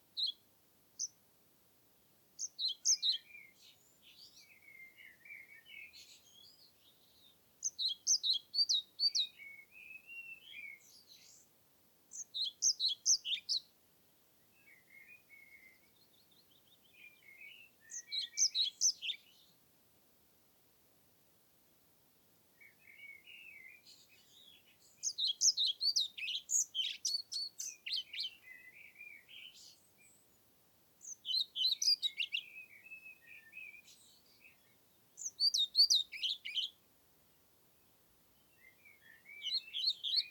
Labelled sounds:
European Pied Flycatcher (Ficedula hypoleuca)
- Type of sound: song